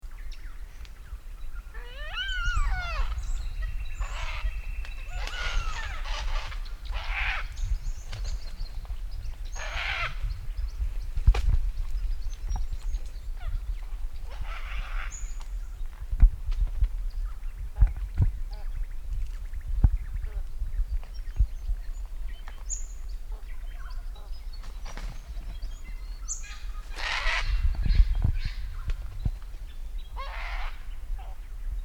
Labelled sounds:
Yellow-tailed Black Cockatoo (Zanda funerea)
- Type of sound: call
- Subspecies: funerea
- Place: Mogo Creek, Yengo National Park, New South Wales, Australia
- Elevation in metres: 240
- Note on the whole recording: Perched calls while feeding. Feedback mid-track